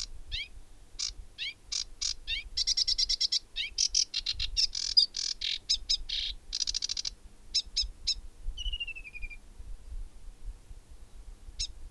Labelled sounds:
Sedge Warbler (Acrocephalus schoenobaenus)